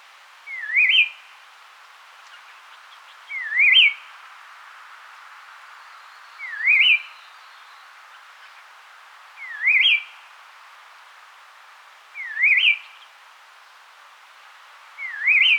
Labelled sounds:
Chestnut-crowned Laughingthrush (Trochalopteron erythrocephalum)
- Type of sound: song